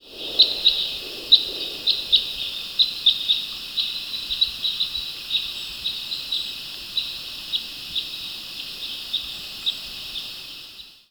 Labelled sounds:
Red Crossbill (Loxia curvirostra)
- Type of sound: flight call
- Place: Haderup, Herning Municipality, Central Denmark Region, Denmark
- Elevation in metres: 40
- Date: 2022-10-23 14:23
- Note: Small flock of birds passing overhead. Low freq noise reduced through EQ